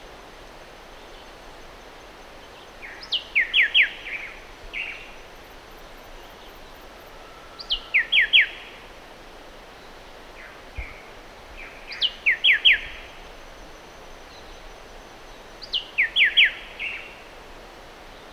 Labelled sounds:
Long-billed Wren (Cantorchilus longirostris)